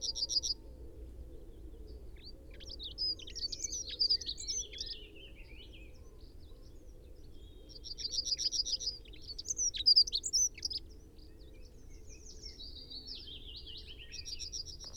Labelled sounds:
Dunnock (Prunella modularis)
- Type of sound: song
- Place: Ryedale District (near West Lutton), North Yorkshire, England, United Kingdom
- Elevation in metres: 100
- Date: 2016-04-27 07:09